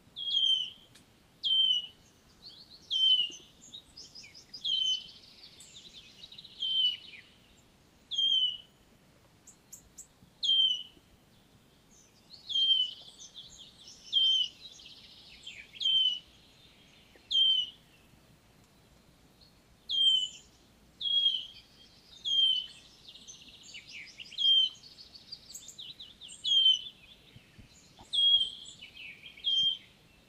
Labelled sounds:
Wood Warbler (Phylloscopus sibilatrix)
- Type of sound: call